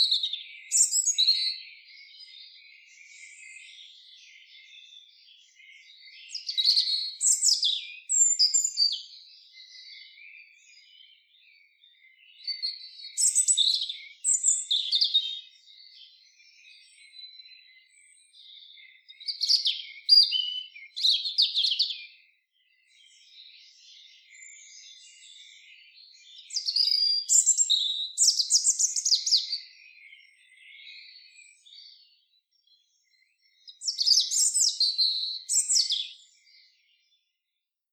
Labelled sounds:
European Robin (Erithacus rubecula)
- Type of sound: song